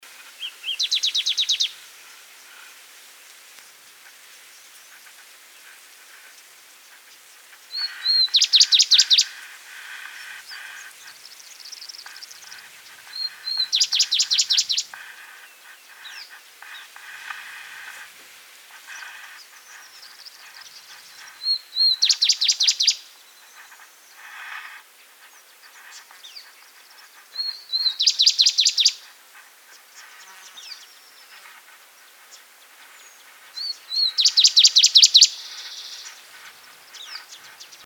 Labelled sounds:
Cinnamon Bracken Warbler (Bradypterus cinnamomeus)
- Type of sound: song
- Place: Aberdare National Park Mutubio Gate, Nyeri County, Kenya
- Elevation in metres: 3200
- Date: 2018-11-28 10:42